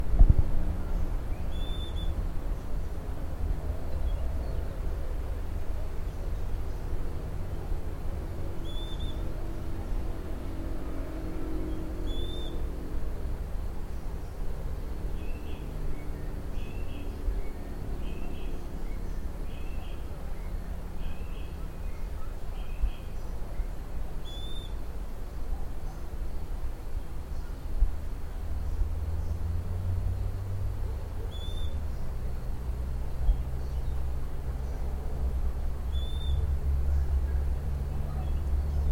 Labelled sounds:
Western Wood Pewee (Contopus sordidulus)
- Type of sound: call, song
- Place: Finca Cristina, Paraíso, Cartago, Costa Rica
- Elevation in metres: 1300
- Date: 2015-10-01 14:21
- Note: Individual perched and hunting from exposed branch 7m above ground at edge of second growth (20 years regeneration). Clouds 100%